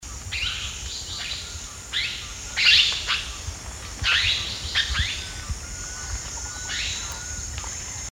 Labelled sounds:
Orange-cheeked Parrot (Pyrilia barrabandi)
- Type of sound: flight call
- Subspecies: barrabandi
- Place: Orellana: 'Maxus' road km 37 (27 km SSE Pompeya), Ecuador
- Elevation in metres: 250
- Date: 1994-07-15